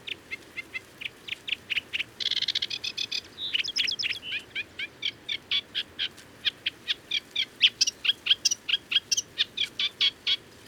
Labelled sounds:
Eurasian Reed Warbler (Acrocephalus scirpaceus)
- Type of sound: song